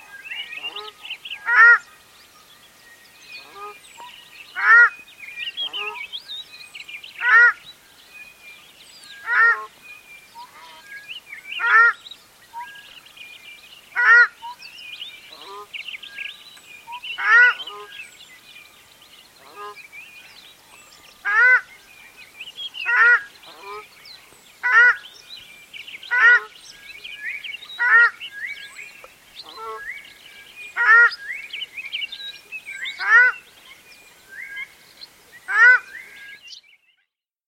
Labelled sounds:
South African Shelduck (Tadorna cana)
- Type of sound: call